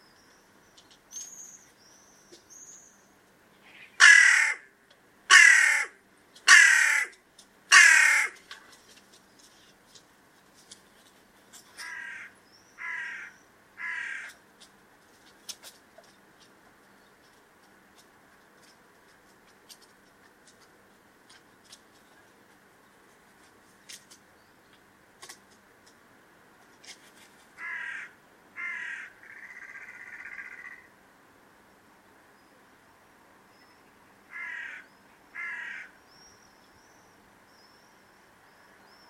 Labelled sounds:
Hooded Crow (Corvus cornix)
- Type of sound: call
- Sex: female
- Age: adult
- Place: Berlin-Kreuzberg, Germany
- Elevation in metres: 40
- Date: 2022-07-22 08:18
- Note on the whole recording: Two Hooded crows (Corvus cornix), a hen and her helper, communicate while foraging with two fledglings present (not audible). Urban enviroment with maple, poplar, basswood and plane trees, and also some bushes and lawns. Feeding place covered with gravel. 22°C, light wind nw, overcast. WS853. Gain: 3 dB; NR: -6 dB; LPF: No; HPF: No. Bird ID verified by automatic wildlife camera